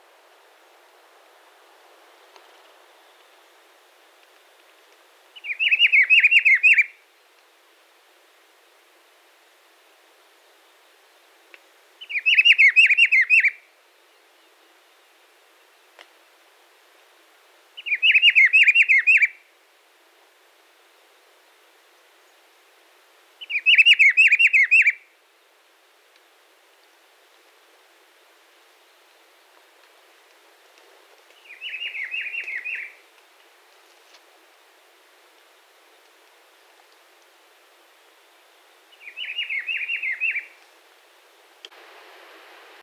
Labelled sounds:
Rufous-browed Peppershrike (Cyclarhis gujanensis)
- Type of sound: song